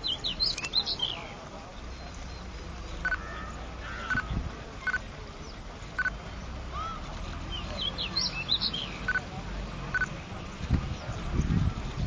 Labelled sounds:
Pied Bush Chat (Saxicola caprata)
- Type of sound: song